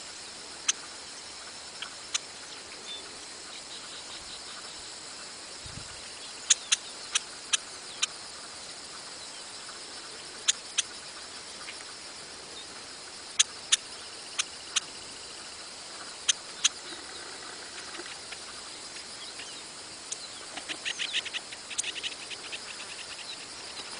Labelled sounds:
Lesser Grass Finch (Emberizoides ypiranganus)
- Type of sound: song
- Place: Cambará do Sul, Rio Grande do Sul, Brazil
- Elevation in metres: 950
- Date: 2011-11-29 06:09